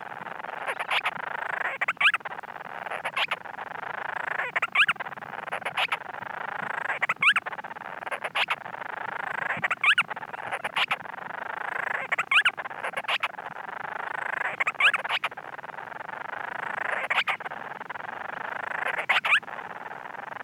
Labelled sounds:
Band-rumped Storm Petrel (Hydrobates castro)
- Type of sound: song